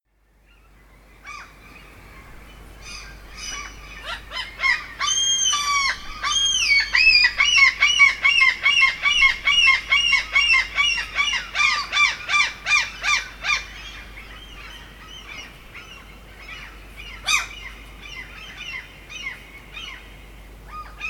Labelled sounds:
Common Gull (Larus canus)
- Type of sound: call, flight call, song
- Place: Enonkoski kirkonkylä, Southern Savonia, Finland
- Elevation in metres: 80
- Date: 2017-06-14 00:20